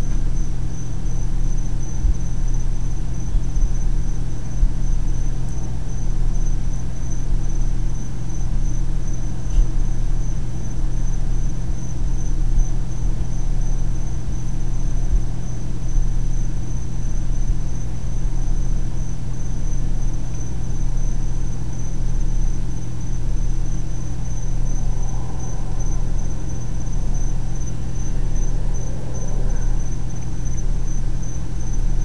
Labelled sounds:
Gundlach’s trig (Cyrtoxipha gundlachi)
- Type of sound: calling song